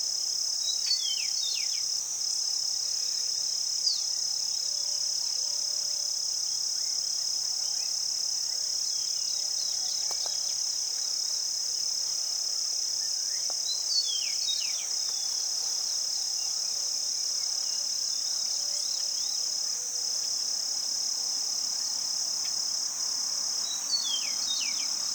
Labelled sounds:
Eastern Meadowlark (Sturnella magna)
- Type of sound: song